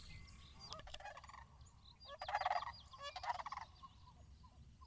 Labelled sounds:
Sandhill Crane (Antigone canadensis)
- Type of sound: call
- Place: Sherburne NWR, Sherburne, Minnesota, United States
- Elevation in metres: 300
- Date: 2020-07-04 08:00